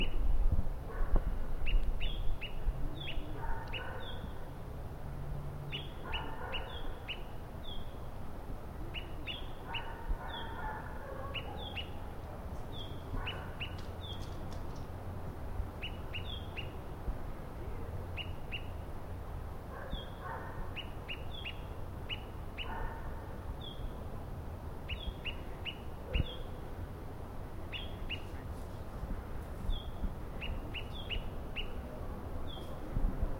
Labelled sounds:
Greater Pewee (Contopus pertinax)
- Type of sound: call
- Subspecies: pertinax
- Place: Parque Totlan Coajomulco, Huitzilac, Morelos, Mexico
- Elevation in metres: 2600
- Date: 2022-01-21 16:17